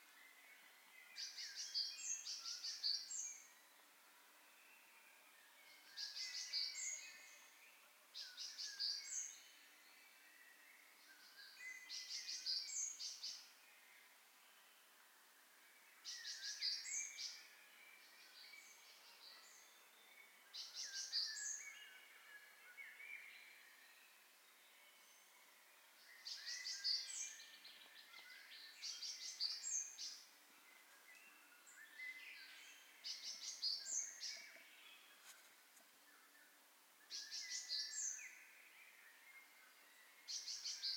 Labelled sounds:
African Blue Tit (Cyanistes teneriffae)
- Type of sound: call
- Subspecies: palmensis
- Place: Isla de la Palma, Santa Cruz de Tenerife, Canary Islands, Spain
- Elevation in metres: 850
- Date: 2013-02-17 15:30